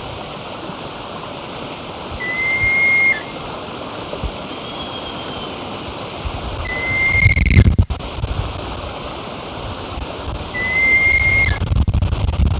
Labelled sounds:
Bicolored Antpitta (Grallaria rufocinerea)
- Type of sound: song